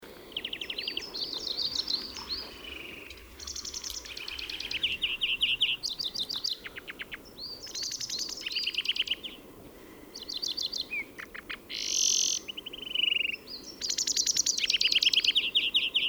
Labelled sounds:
European Greenfinch (Chloris chloris)
- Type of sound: song
- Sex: male
- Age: adult
- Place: Stange, Innlandet, Norway
- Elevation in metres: 150
- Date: 2021-03-25 14:22